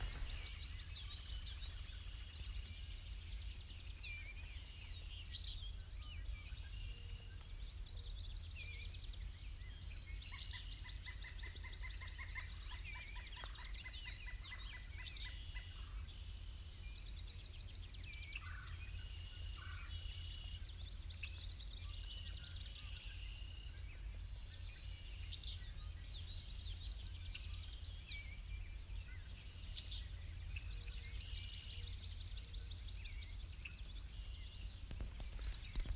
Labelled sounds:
Willow Flycatcher (Empidonax traillii)
- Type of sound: call, song
- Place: Franklin Township (near Wooster), Wayne County, Ohio, United States
- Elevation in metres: 260
- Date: 2018-06-03 07:00